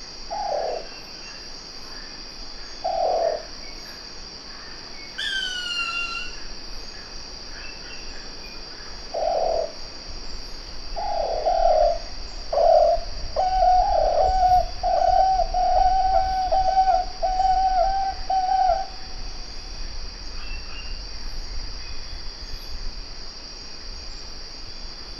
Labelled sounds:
West Solomons Owl (Athene jacquinoti)
- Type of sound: song